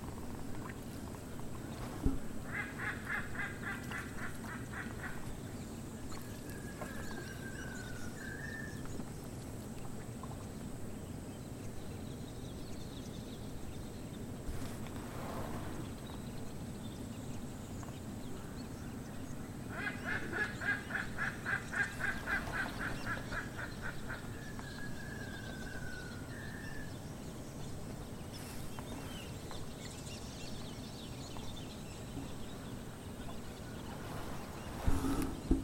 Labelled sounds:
Black-and-white-casqued Hornbill (Bycanistes subcylindricus)
- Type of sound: song